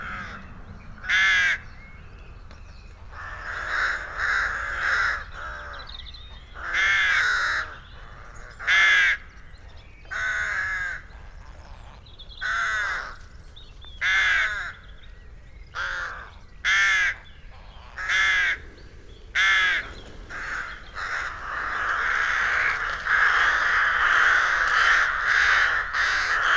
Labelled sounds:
Rook (Corvus frugilegus)
- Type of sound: call, song
- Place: Ireland (near Buttevant), Cork, County Cork, Ireland
- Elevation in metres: 90
- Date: 2021-04-05 9:00